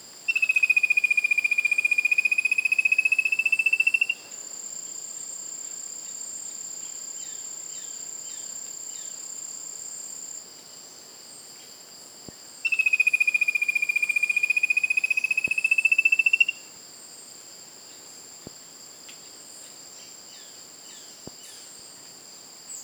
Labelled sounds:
Rufous-capped Antthrush (Formicarius colma)